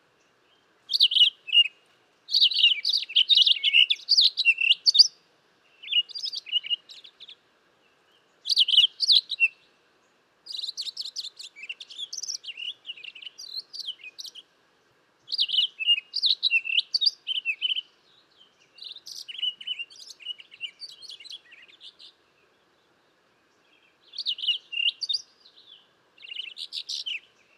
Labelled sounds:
Townsend's Solitaire (Myadestes townsendi)